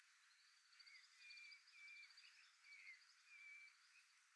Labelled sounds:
Common Sandpiper (Actitis hypoleucos)
- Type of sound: alarm call
- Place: Arrondissement Sint-Niklaas (near Kruibeke), East Flanders, Flanders, Belgium
- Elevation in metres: 0
- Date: 2022-05-12 20:00